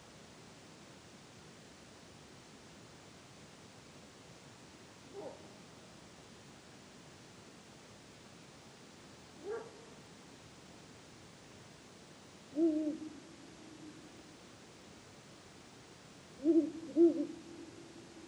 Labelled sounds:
Ural Owl (Strix uralensis)
- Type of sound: song